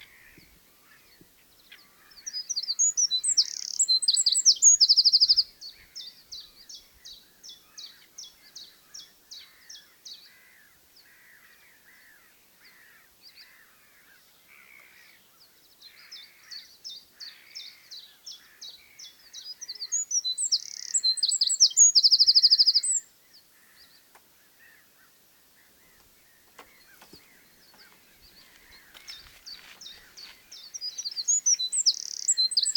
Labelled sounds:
Eurasian Wren (Troglodytes troglodytes)
- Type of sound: song
- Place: Frøstrup, Jammerbugt Municipality, North Denmark Region, Denmark
- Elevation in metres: 0
- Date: 2021-04-20 12:33